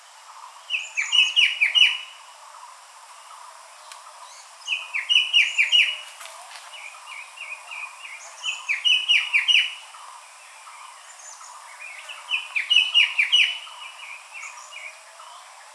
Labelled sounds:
Blyth's Shrike-babbler (Pteruthius aeralatus)
- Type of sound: song
- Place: Phanoen Thung Campsite (near Tambon Huai Mae Priang), Amphoe Kaeng Krachan, Chang Wat Phetchaburi, Thailand
- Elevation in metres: 950
- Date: 2024-03-17 09:06